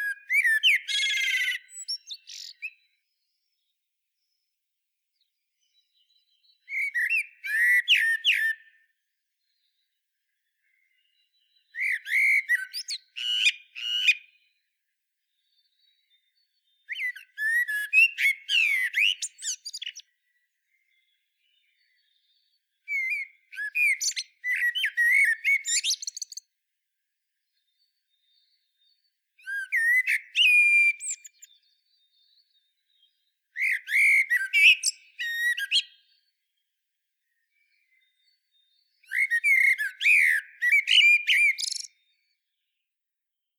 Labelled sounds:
Common Blackbird (Turdus merula)
- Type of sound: song